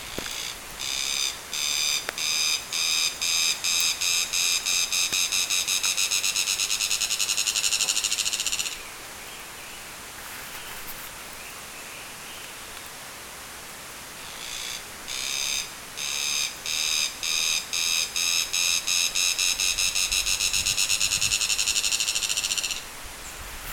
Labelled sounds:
Fire-tufted Barbet (Psilopogon pyrolophus)
- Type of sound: song
- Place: Fraser's Hill, Pahang, Malaysia
- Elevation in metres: 1200
- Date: 2019-06-07 07:00